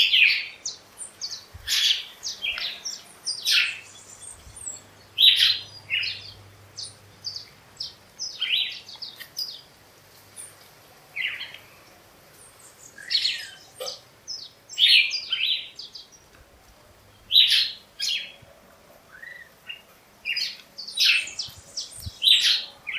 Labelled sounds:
Red-cowled Cardinal (Paroaria dominicana)
- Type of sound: song